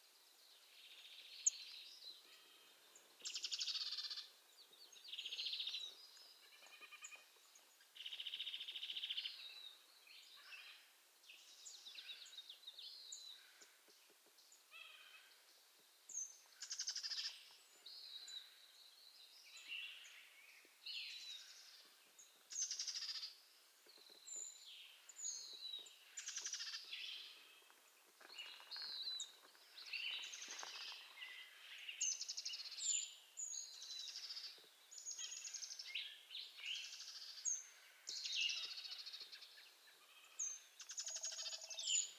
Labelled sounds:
Bridled Titmouse (Baeolophus wollweberi)